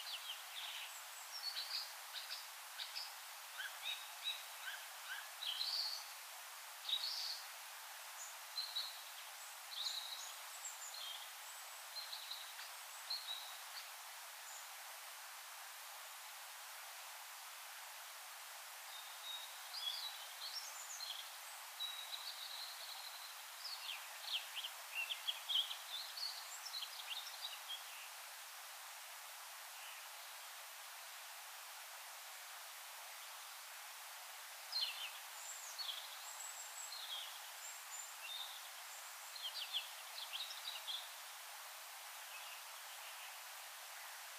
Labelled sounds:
Song Thrush (Turdus philomelos)